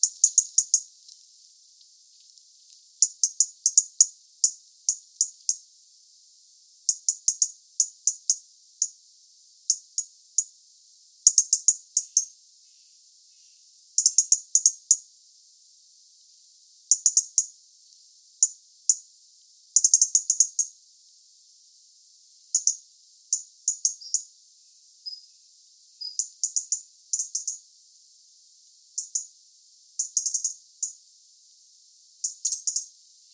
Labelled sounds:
European Robin (Erithacus rubecula)
- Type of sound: alarm call, call
- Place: Trappes, Yvelines, Île-de-France, France
- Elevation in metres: 160
- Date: 2016-12-29 15:00